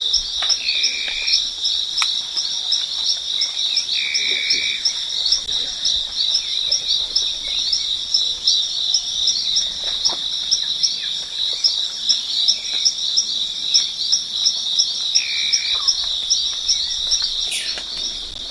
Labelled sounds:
Double-banded Pygmy Tyrant (Lophotriccus vitiosus)
- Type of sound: song
- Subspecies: vitiosus
- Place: Lago Lindo, San Martin, Peru
- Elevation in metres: 650
- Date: 2014-05-21 07:30